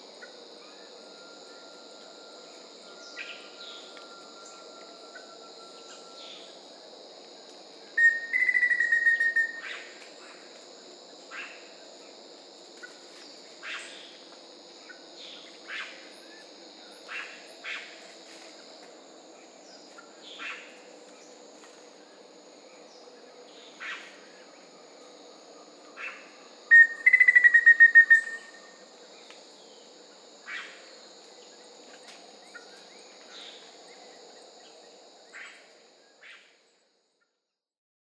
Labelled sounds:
Black-faced Antthrush (Formicarius analis)
- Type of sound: song